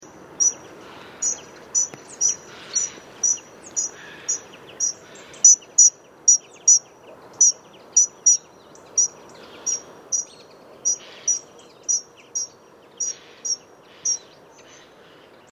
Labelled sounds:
Dunnock (Prunella modularis)
- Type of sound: alarm call
- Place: Esparreguera, Baix Llobregat, Catalunya, Spain
- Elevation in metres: 240
- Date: 2020-12-13 09:00